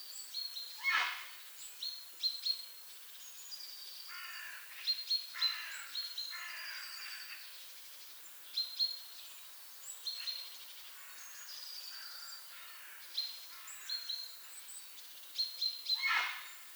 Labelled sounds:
Grey Heron (Ardea cinerea)
- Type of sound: call